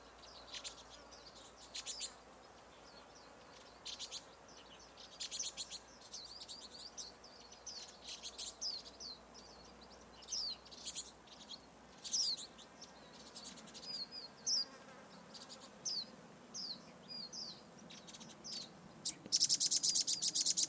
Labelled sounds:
Vinous-throated Parrotbill (Sinosuthora webbiana)
- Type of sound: call
- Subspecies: bulomacha
- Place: Yongxing Reclaimed Land, Fangyuan Township, Changhua County, Taiwan
- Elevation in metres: 0
- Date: 2012-08-19
- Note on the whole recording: The typical buzzing call between 2,000-10,000Hz and the "wee-wee-wee" soft call between 3,500-5,500Hz